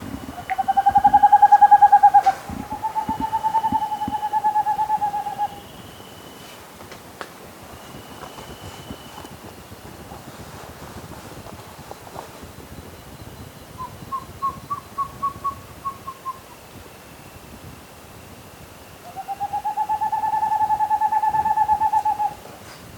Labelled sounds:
Santa Marta Screech Owl (Megascops gilesi)
- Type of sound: song
- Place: Santa Marta, Magdalena, Colombia
- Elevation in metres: 2300
- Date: 2021-11-27 05:00